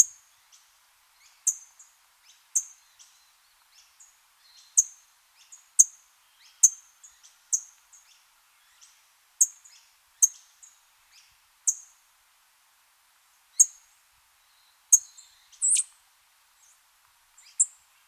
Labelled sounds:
White-headed Brushfinch (Atlapetes albiceps)
- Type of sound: call